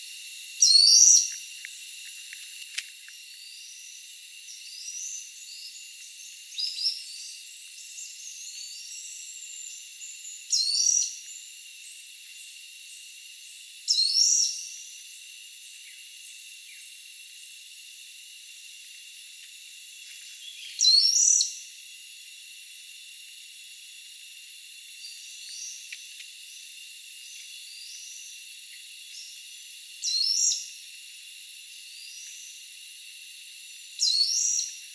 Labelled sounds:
Southern Sooty Woodpecker (Mulleripicus fuliginosus)
- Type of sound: call
- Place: PICOP, Bislig, Mindanao, Philippines
- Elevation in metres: 160
- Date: 2016-05-31 11:00